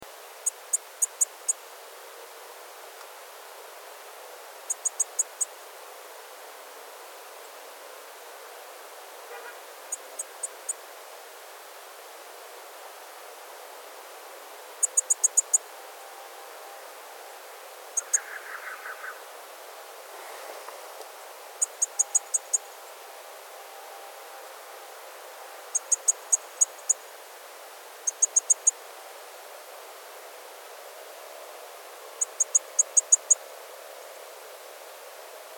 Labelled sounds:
Plumbeous Sierra Finch (Geospizopsis unicolor)
- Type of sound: call
- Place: Páramo La Águila, Mérida, Venezuela
- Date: 2007-01-10 09:15